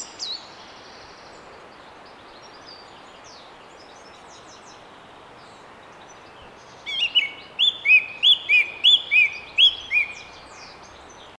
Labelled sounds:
Song Thrush (Turdus philomelos)
- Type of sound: song